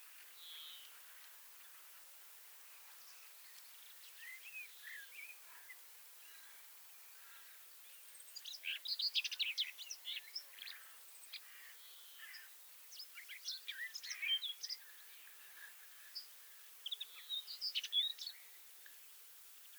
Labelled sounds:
Common Whitethroat (Curruca communis)
- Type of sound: song